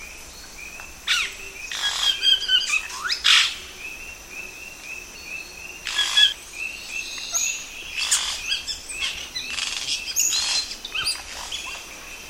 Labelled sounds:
Yellow-rumped Cacique (Cacicus cela)
- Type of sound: song
- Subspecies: cela
- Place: Cordillera Escalera, San Martin, Peru
- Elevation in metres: 1100
- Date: 2014-05-19 09:00